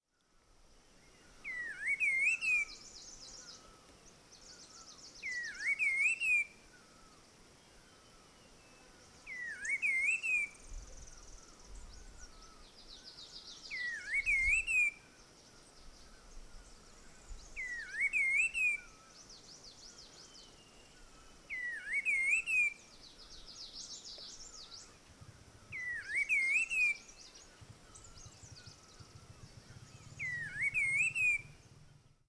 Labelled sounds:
Streak-throated Barwing (Actinodura waldeni)
- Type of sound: song
- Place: Mount Victoria, Myanmar
- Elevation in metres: 2800
- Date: 2016-03-31 10:00
- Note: 2800m. Singing repeatedly from lone tree along track to summit of Mt Victoria